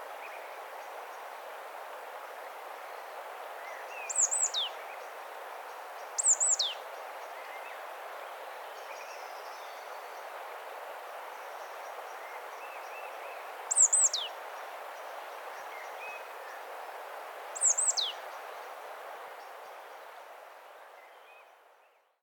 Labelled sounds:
Marsh Tit (Poecile palustris)
- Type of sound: call